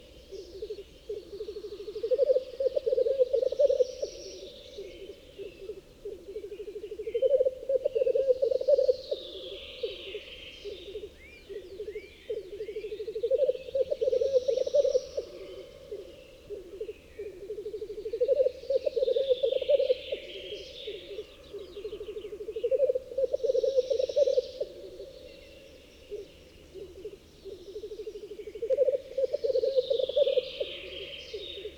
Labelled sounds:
Black Grouse (Lyrurus tetrix)
- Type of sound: display
- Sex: male
- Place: Seržu tīrelis, Valles pagasts, Latvia
- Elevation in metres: 50
- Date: 2006-05-03 06:11